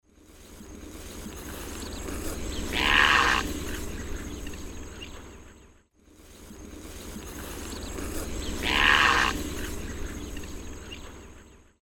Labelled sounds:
Cocoi Heron (Ardea cocoi)
- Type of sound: alarm call
- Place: El Oro: 4 km N of Santa Rosa, Ecuador
- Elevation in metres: 80
- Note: Moore et al. 2013: Bird Sounds of Ecuador DVD Looped once